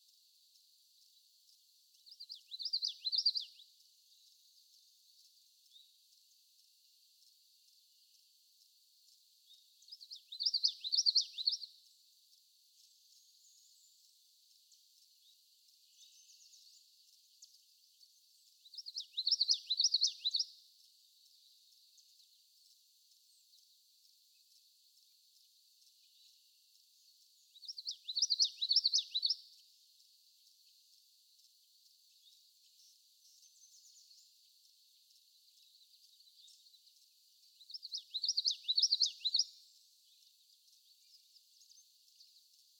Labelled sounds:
Common Yellowthroat (Geothlypis trichas)
- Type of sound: song
- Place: Watts Flats Wildlife Management Area, Harmony (near Panama), Chautauqua County, New York, United States
- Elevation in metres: 440
- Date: 2019-05-07 07:00
- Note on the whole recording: High Pass Filter Used, 5db Boost. Canada Goose, American Robin